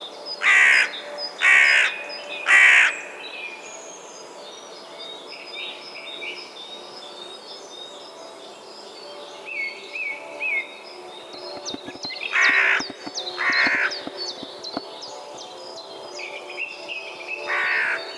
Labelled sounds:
Carrion Crow (Corvus corone)
- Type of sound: flight call
- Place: Siebentischwald, Augsburg, Bavarian Swabia, Bavaria, Germany
- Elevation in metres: 500
- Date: 2014-03-30 08:00